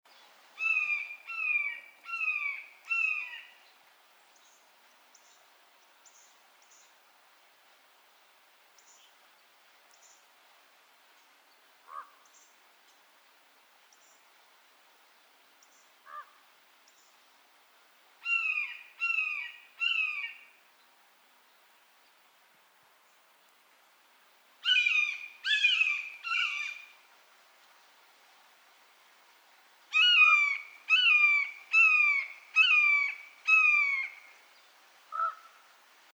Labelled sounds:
Red-shouldered Hawk (Buteo lineatus)
- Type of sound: call
- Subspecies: alleni
- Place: San Bernardino National Wildlife Refuge, Cochise County, Arizona, United States
- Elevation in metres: 1100
- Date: 2011-10-25 07:14